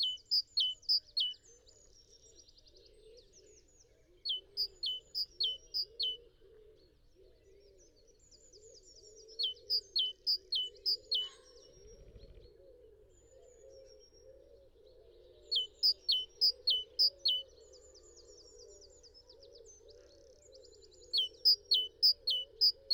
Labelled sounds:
Great Tit (Parus major)
- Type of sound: song